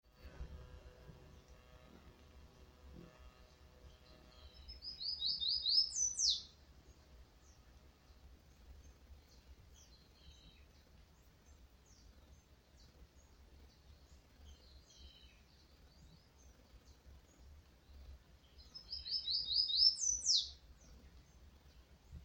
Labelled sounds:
Golden-crowned Warbler (Basileuterus culicivorus)
- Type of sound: aberrant, song
- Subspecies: azarae
- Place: Colón, Departamento Colón, Entre Ríos, Argentina
- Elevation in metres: 10
- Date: 2019-05-14 15:30